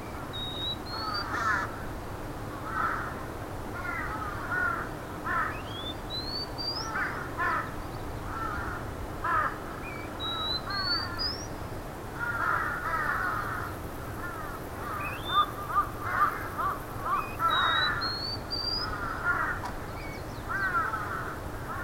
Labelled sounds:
Wallcreeper (Tichodroma muraria)
- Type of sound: song